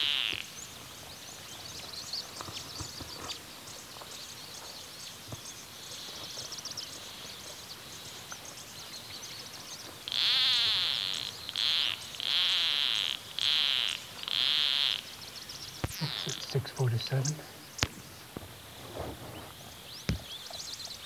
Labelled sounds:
White-tipped Plantcutter (Phytotoma rutila)
- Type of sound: song